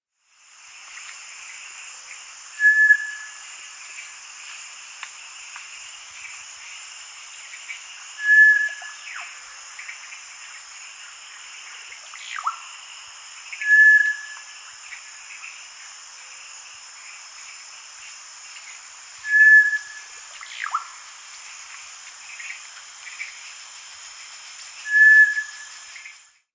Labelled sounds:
Cinereous Tinamou (Crypturellus cinereus)
- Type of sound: song
- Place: Manu Amazonia Lodge, Cuzco, Peru
- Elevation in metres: 200
- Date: 2009-07-21 16:30
- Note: ID certainty 100%. (Archiv. tape 542 side A track 141 seq. A)